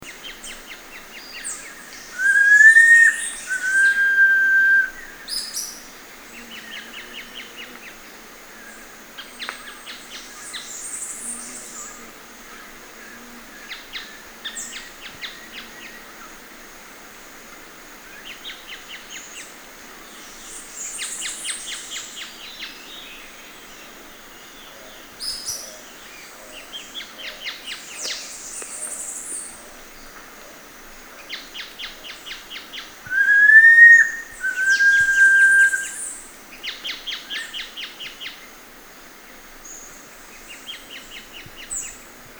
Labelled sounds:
Eastern Striolated Puffbird (Nystalus striolatus)
- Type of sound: canto
- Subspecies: torridus
- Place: Serra da Curiosidade, Carolina-MA, Maranhão, Brazil
- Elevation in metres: 330
- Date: 2016-04-16 10:15
- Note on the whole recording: perch-height:10m; habitat:Mata Úmida de Baixão; recorder:Sony PCM-M10; microphone:Sennheiser ME-066; volume setting:6.; weather:Ensolarado